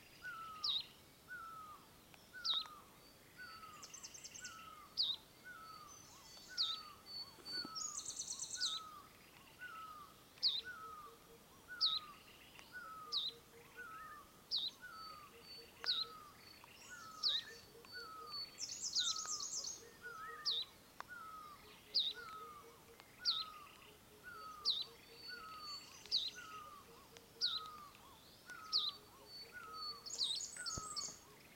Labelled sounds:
Black-throated Prinia (Prinia atrogularis)
- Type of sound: call